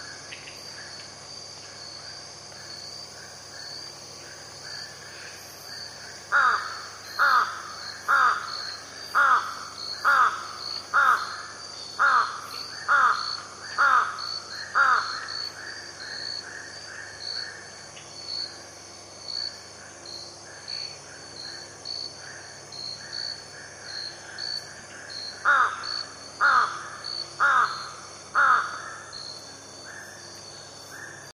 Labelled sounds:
Slender-billed Crow (Corvus enca)
- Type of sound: call